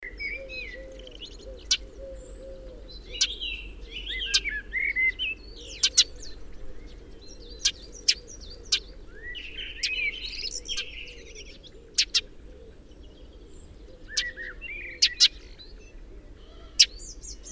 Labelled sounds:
Eurasian Tree Sparrow (Passer montanus)
- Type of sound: call, flight call
- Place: Ryedale District (near Helperthorpe), North Yorkshire, England, United Kingdom
- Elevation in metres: 80
- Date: 2013-05-14 05:12